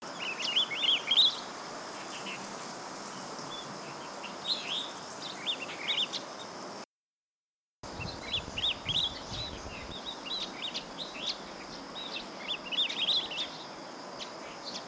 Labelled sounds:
Collared Finchbill (Spizixos semitorques)
- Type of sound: song
- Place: Jiji Township, Taiwan
- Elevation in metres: 260
- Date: 2020-10-13 08:00